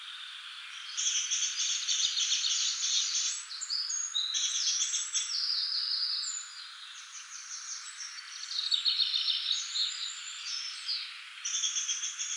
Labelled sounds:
Song Thrush (Turdus philomelos)